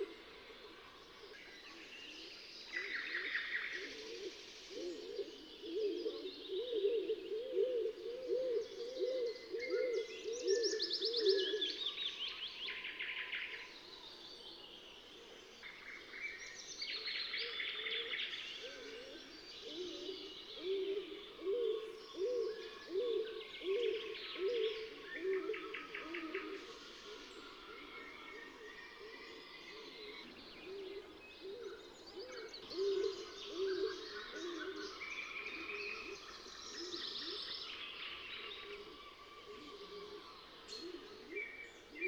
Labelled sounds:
Stock Dove (Columba oenas)
- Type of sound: song